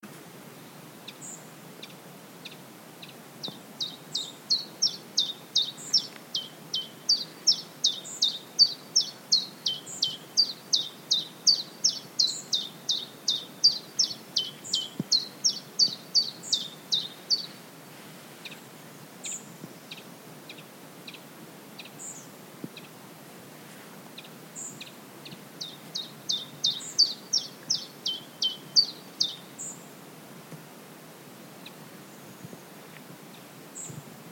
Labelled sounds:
Common Chiffchaff (Phylloscopus collybita)
- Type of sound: song
- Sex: male
- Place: Ruotila, Kouvola, Kymenlaakso, Finland
- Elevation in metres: 40
- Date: 2016-07-18 08:38